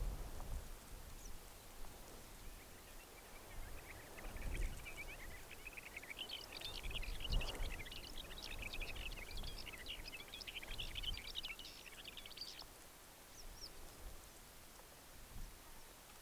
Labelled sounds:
Booted Warbler (Iduna caligata)
- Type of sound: song